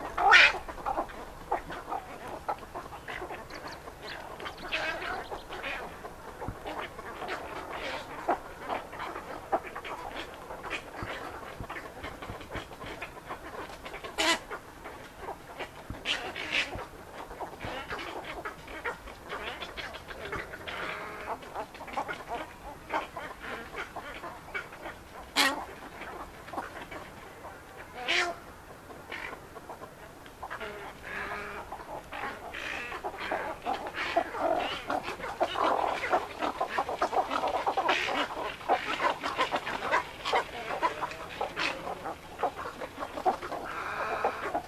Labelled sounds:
Western Cattle Egret (Bubulcus ibis)
- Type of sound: call